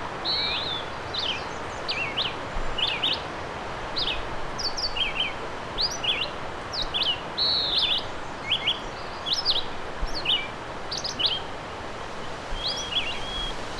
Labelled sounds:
Red-eyed Vireo (Vireo olivaceus)
- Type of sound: song